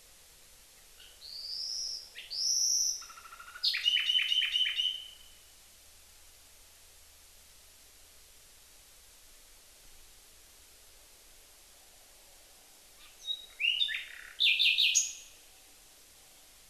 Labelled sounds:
Common Nightingale (Luscinia megarhynchos)
- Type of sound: song